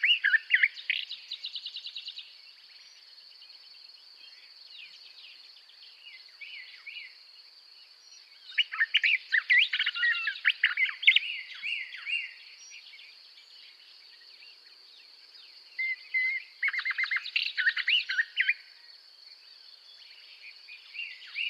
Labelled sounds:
Curve-billed Thrasher (Toxostoma curvirostre)
- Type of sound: song